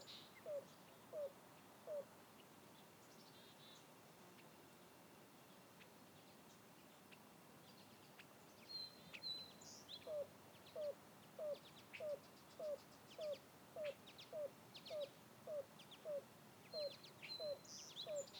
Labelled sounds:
Yellow-billed Cuckoo (Coccyzus americanus)
- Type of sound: call